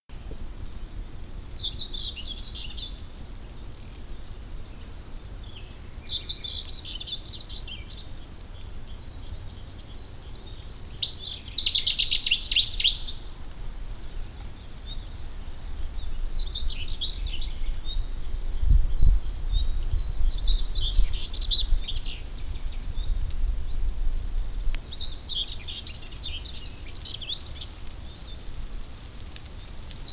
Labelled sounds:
Common Whitethroat (Curruca communis)
- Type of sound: song
- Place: Biscarrosse, Landes forest, Aquitaine, France
- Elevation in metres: 20
- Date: 2015-04-04 10:30
- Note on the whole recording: Song coming from willow trees along a canal between two lakes. Very wet area with dense aquatic vegetation. Rainy weather